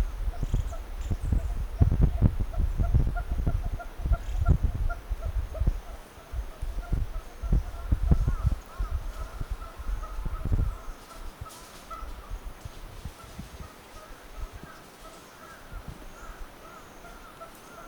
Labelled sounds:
Swinhoe's Pheasant (Lophura swinhoii)